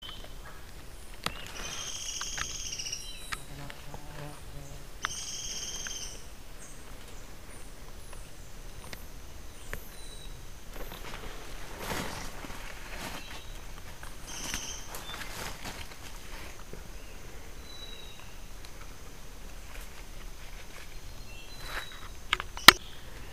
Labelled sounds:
Yellow-headed Manakin (Chloropipo flavicapilla)
- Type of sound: call
- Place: Pueblo Rico, Pueblo Rico, Risaralda, Colombia
- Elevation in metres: 2000
- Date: 2015-07-05 13:30